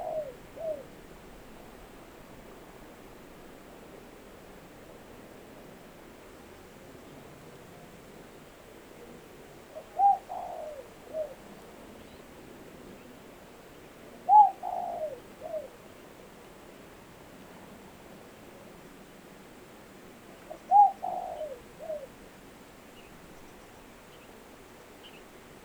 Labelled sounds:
Spotted Dove (Spilopelia chinensis)
- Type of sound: song